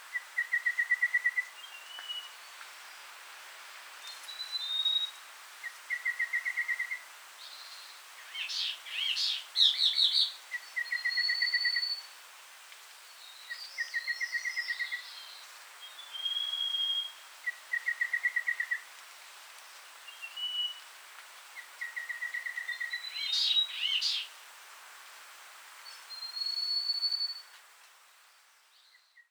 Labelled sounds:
Golden Babbler (Cyanoderma chrysaeum)
- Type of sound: song